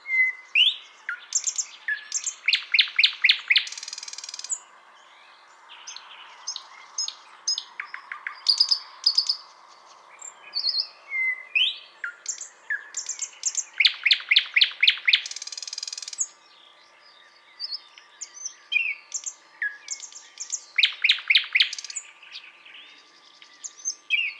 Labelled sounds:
Thrush Nightingale (Luscinia luscinia)